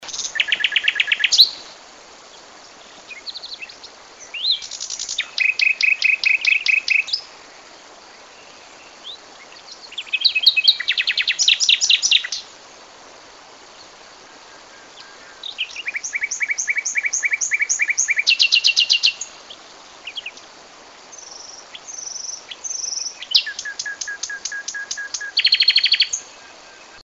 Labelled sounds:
Common Nightingale (Luscinia megarhynchos)
- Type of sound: song
- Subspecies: megarhynchos
- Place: Domaine du Rey, Lignairolles, France
- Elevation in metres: 225
- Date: 2008-05-17